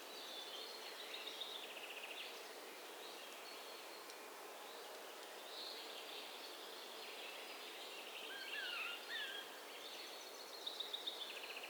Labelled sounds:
Common Blackbird (Turdus merula)